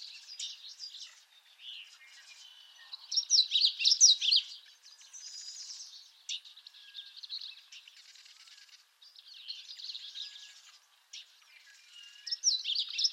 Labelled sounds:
Common Yellowthroat (Geothlypis trichas)